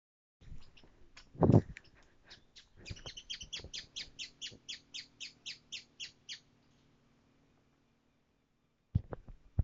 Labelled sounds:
White-throated Tyrannulet (Mecocerculus leucophrys)
- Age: adult
- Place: Bogotá, Bogotá, Colombia
- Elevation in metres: 3100
- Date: 2020-07-18 06:30